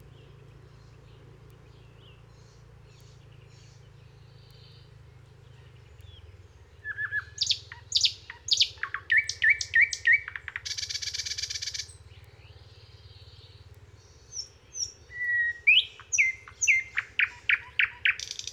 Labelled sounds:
Thrush Nightingale (Luscinia luscinia)
- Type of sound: song